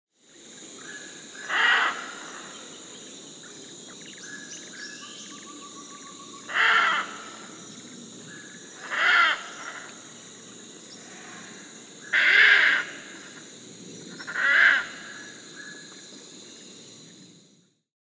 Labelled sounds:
Black Hornbill (Anthracoceros malayanus)